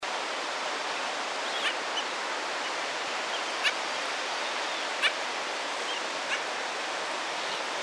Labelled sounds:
Black Skimmer (Rynchops niger)
- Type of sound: call
- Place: East Jetty, Cameron Par., LA, United States
- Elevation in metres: 0
- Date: 2013-11-18 15:30